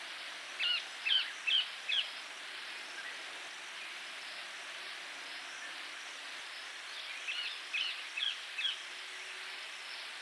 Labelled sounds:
Black-hooded Antwren (Formicivora erythronotos)